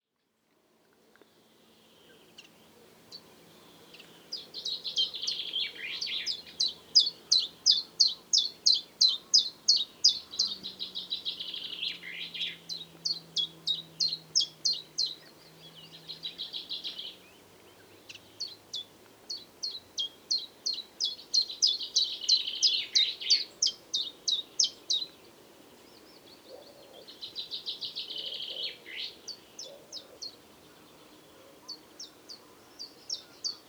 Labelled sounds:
Common Chiffchaff (Phylloscopus collybita)
- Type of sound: song
- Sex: male
- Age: adult
- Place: Bro, Upplands-Bro Municipality, Stockholms län, Sweden
- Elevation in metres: 10
- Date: 2023-05-06 09:30